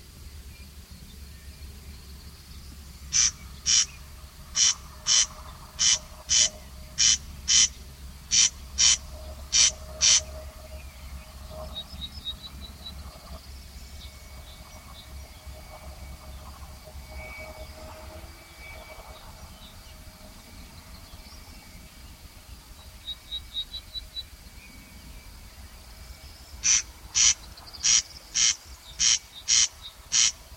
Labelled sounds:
Corn Crake (Crex crex)
- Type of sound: song